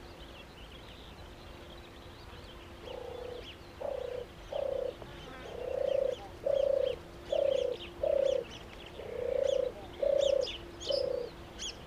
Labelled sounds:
European Turtle Dove (Streptopelia turtur)
- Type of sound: song